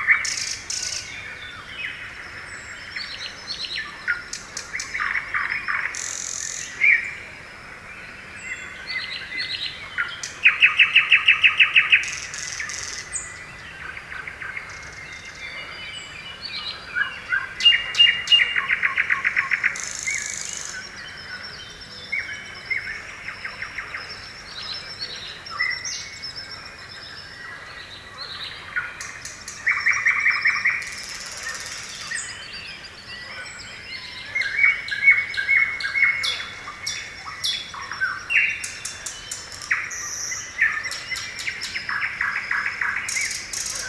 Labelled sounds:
Thrush Nightingale (Luscinia luscinia)
- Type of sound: song